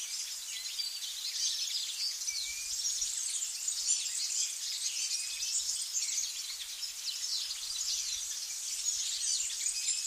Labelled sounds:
European Serin (Serinus serinus)
- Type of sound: song